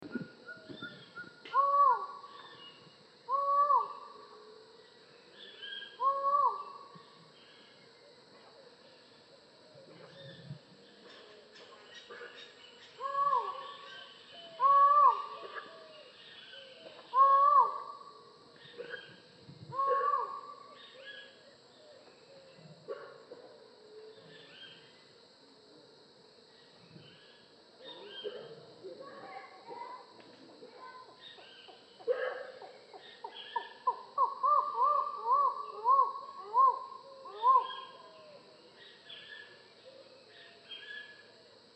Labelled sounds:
Collared Forest Falcon (Micrastur semitorquatus)
- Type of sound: call
- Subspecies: naso
- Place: Singayta, San Blas, Nayarit, Mexico
- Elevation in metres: 10
- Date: 2019-04-28 18:09